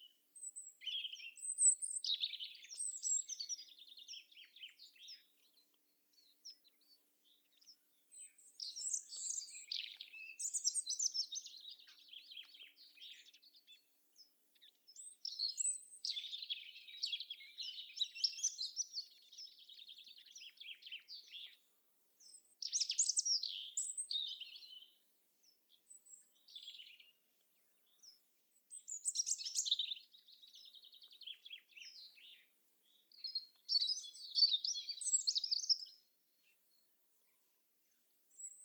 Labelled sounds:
European Robin (Erithacus rubecula)
- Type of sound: song